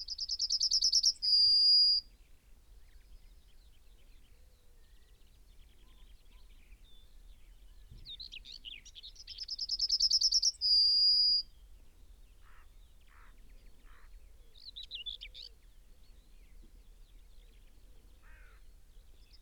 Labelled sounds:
Yellowhammer (Emberiza citrinella)
- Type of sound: song